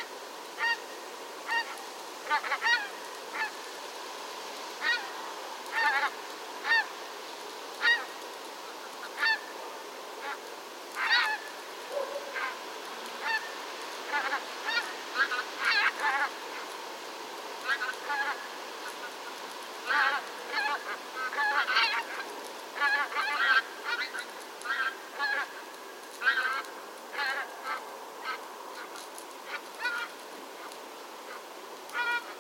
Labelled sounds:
Pink-footed Goose (Anser brachyrhynchus)
- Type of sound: nocturnal flight call